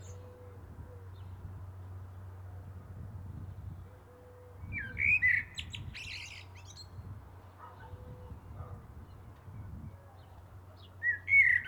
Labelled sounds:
Common Blackbird (Turdus merula)
- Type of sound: song